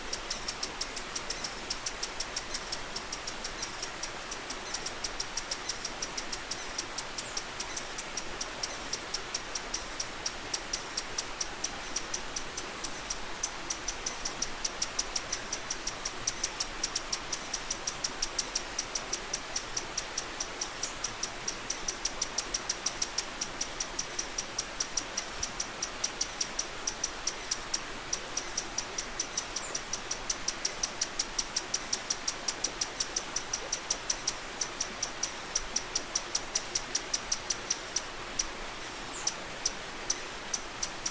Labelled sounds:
Violet-capped Woodnymph (Thalurania glaucopis)
- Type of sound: call
- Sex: male
- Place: Rio Bonito de Baixo - Nova Friburgo - RJ, Brazil
- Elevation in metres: 850
- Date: 2017-06-10 10:00
- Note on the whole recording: Bird perched on a tree, two meters high